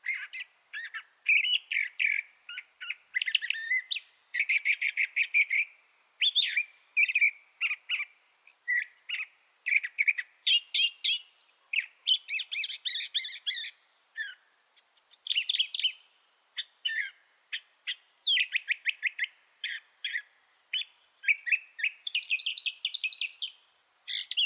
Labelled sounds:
Crissal Thrasher (Toxostoma crissale)
- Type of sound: song